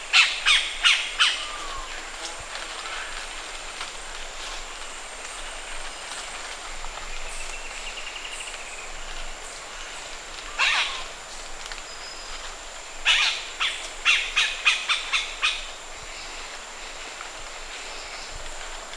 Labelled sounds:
Yellow-rumped Cacique (Cacicus cela)
- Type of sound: call